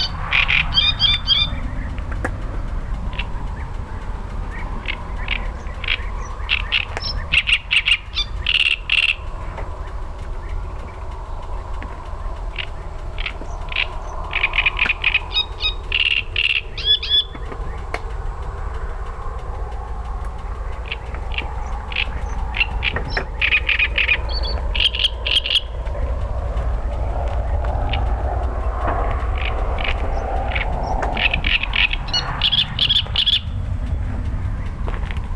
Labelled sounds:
Great Reed Warbler (Acrocephalus arundinaceus)
- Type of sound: song